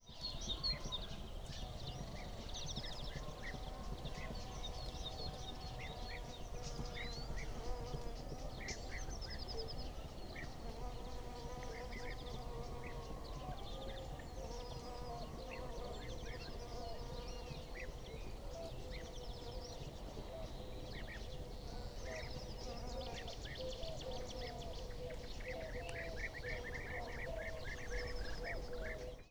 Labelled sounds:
European Bee-eater (Merops apiaster)
- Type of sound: flight call
- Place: Messinia (near Peroulia), Peloponnese, Peloponnisos Dytiki Ellada ke Ionio, Greece
- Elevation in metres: 40
- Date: 2019-04-04 07:00